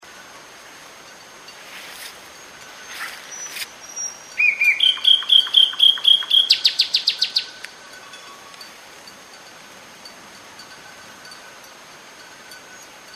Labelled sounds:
Thrush Nightingale (Luscinia luscinia)
- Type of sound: song
- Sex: male
- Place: Austrheim, Hordaland, Norway
- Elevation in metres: 10
- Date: 2017-05-25 23:00